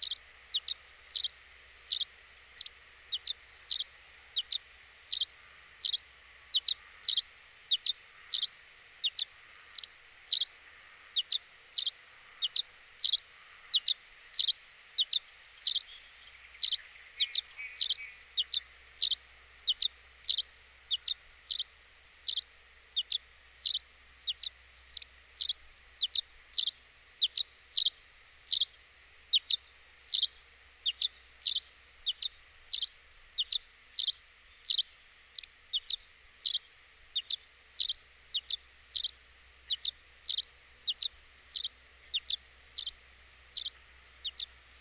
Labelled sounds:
Tree Swallow (Tachycineta bicolor)
- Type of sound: dawn song